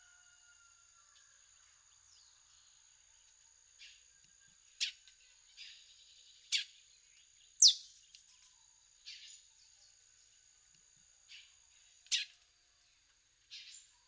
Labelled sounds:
White-throated Towhee (Melozone albicollis)
- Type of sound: song